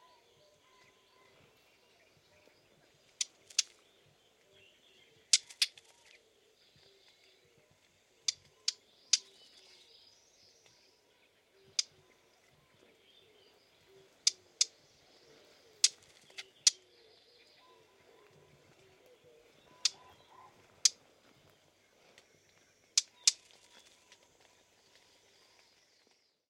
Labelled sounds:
Thick-billed Warbler (Arundinax aedon)
- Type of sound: alarm call